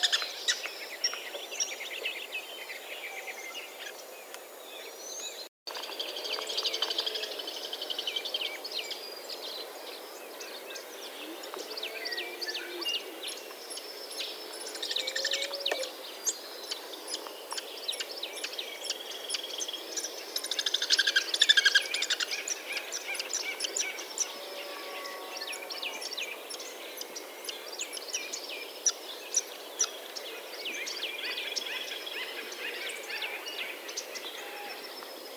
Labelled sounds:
Lewis's Woodpecker (Melanerpes lewis)
- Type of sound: call